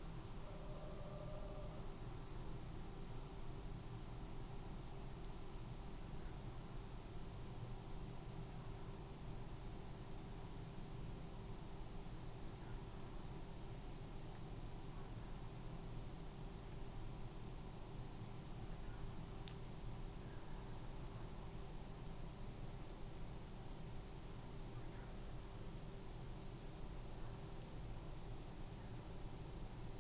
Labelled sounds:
Tawny Owl (Strix aluco)